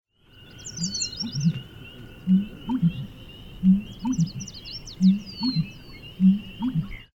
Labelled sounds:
American Bittern (Botaurus lentiginosus)
- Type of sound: song
- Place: Carden Alvar, ON, Canada
- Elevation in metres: 50
- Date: 2008-05-24 21:00